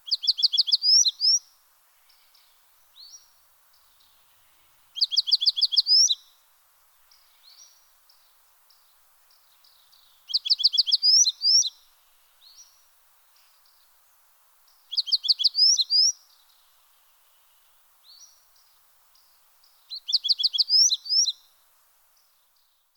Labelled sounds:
Yellow-eyed Junco (Junco phaeonotus)
- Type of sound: song